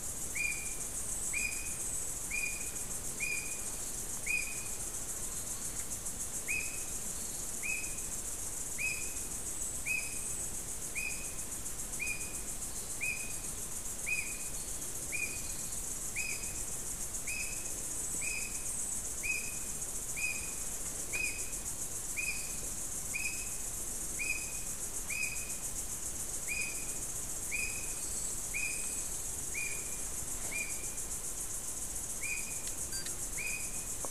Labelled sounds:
Ornate Hawk-Eagle (Spizaetus ornatus)
- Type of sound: call